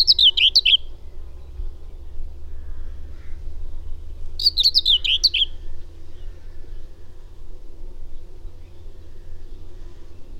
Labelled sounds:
Common Whitethroat (Curruca communis)